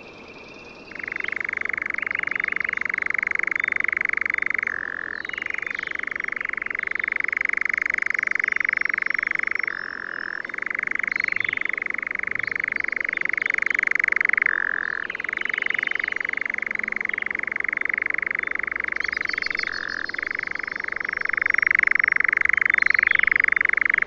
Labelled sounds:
European Nightjar (Caprimulgus europaeus)